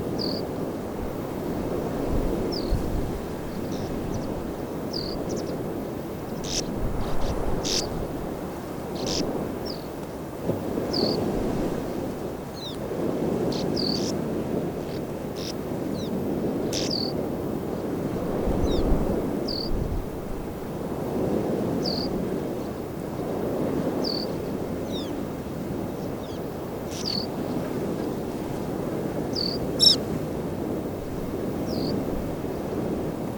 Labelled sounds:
Eurasian Skylark (Alauda arvensis)
- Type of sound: call